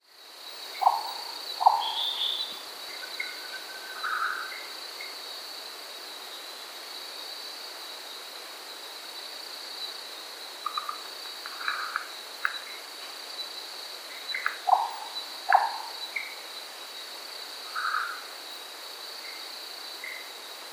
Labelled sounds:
Cinnabar Boobook (Ninox ios)
- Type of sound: song
- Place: Gunung Rorekautimbu, Central Sulawesi, Indonesia
- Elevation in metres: 1700
- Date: 2009-12-06 20:00